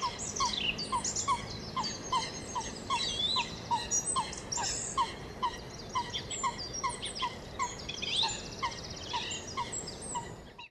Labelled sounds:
Eurasian Coot (Fulica atra)
- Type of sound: call